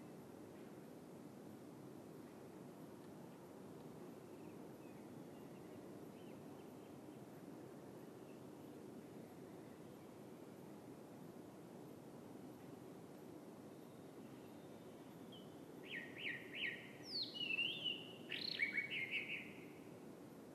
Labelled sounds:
Chinese Blackbird (Turdus mandarinus)